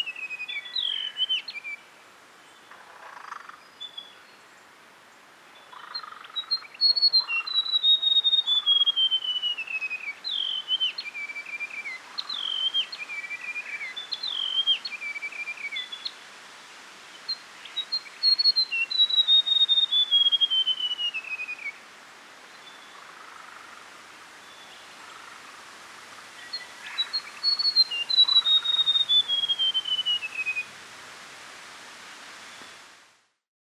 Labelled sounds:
White-throated Gerygone (Gerygone olivacea)
- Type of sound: song